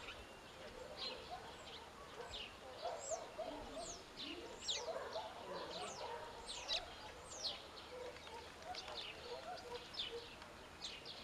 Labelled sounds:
Eurasian Tree Sparrow (Passer montanus)